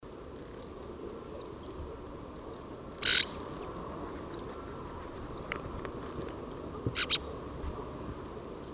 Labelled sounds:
Ring Ouzel (Turdus torquatus)
- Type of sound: flight call
- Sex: male
- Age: adult
- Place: Harden Quarries, Penistone, South Yorkshire, England, United Kingdom
- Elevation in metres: 400
- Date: 2018-09-24 09:00